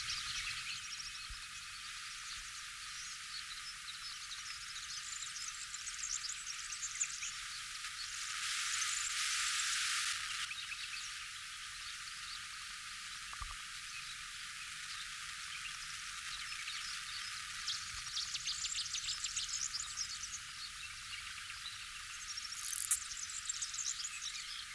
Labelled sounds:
Obese Bright Bush-cricket (Poecilimon obesus)
- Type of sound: calling song